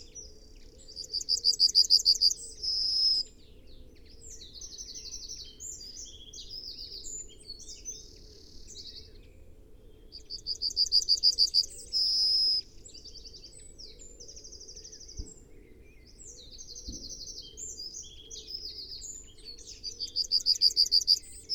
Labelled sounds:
Yellowhammer (Emberiza citrinella)
- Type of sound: song